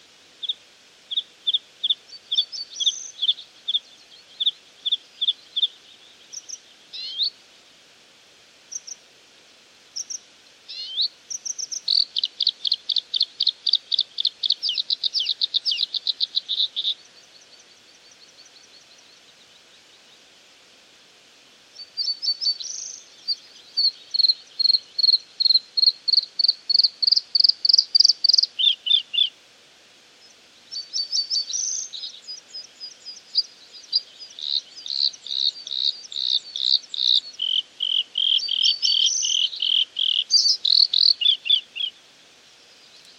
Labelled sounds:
Bluethroat (Luscinia svecica)
- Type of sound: song